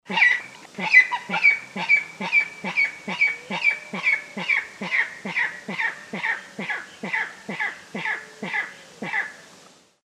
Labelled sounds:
Spotted Rail (Pardirallus maculatus)
- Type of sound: song
- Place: Carapari, Acambuco, Salta, Argentina
- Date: 2005-08-10